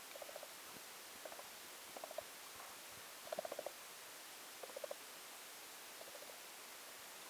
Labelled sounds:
Eurasian Three-toed Woodpecker (Picoides tridactylus)
- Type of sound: wing beats
- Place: Bellefontaine, Jura, Bourgogne-Franche-Comté, France
- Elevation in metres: 1200
- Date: 2021-01-01 08:00